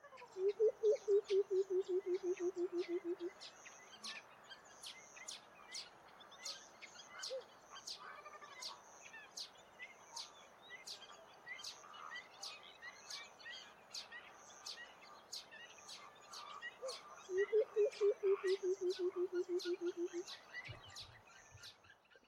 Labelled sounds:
Senegal Coucal (Centropus senegalensis)
- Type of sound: song
- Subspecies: senegalensis
- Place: Technopôle, Dakar, Senegal
- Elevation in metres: 0
- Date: 2016-08-15 08:00